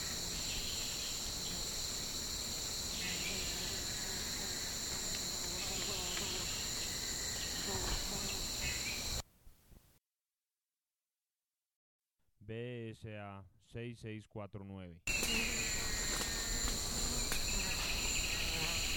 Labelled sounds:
Pygmy Antwren (Myrmotherula brachyura)